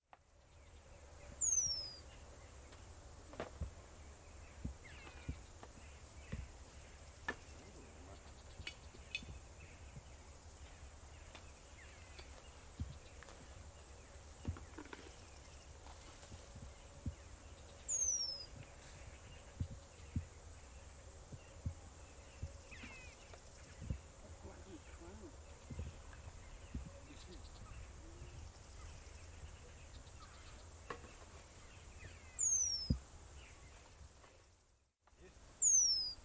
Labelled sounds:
White-crowned Penduline Tit (Remiz coronatus)
- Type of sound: call
- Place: İle awdanı, Almatı oblısı, Kazakhstan
- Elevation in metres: 650
- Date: 2017-07-03 13:00
- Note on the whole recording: Bird heard calling and then tape lured using recording of call of Eurasian Penduline-Tit. Was male; seen well and moving through tops of low trees and apparently gathering material to make nest. A partially formed nest was found nearby. Three cuts, all made within 10 mins included here. Note that location on map is approximate